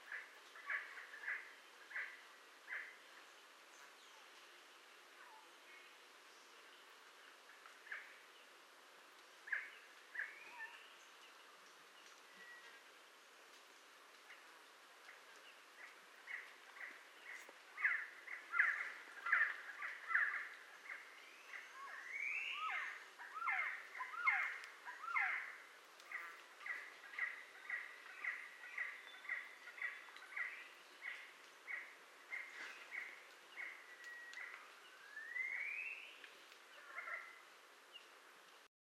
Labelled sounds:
Resplendent Quetzal (Pharomachrus mocinno)
- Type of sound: call